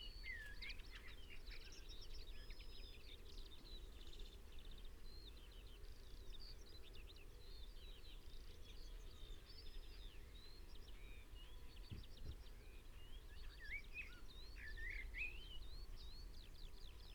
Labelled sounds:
Lesser Whitethroat (Curruca curruca)